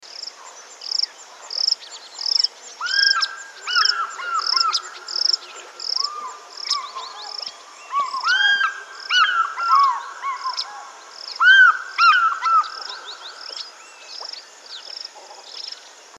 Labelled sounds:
African Fish Eagle (Haliaeetus vocifer)
- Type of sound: call
- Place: Mvuu, Liwonde, Malawi
- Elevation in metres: 480
- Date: 2015-12-06 18:01